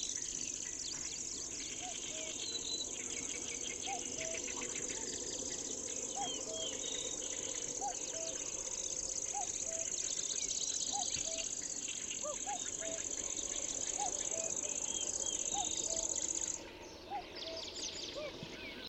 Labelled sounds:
Lanceolated Warbler (Locustella lanceolata)
- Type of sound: song